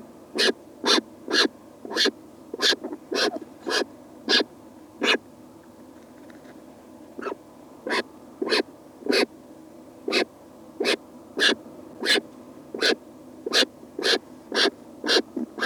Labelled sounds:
Snow Petrel (Pagodroma nivea)
- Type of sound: call